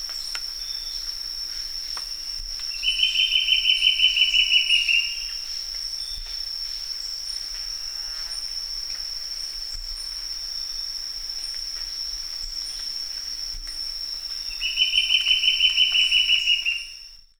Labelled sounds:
Western Fire-eye (Pyriglena maura)
- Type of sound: song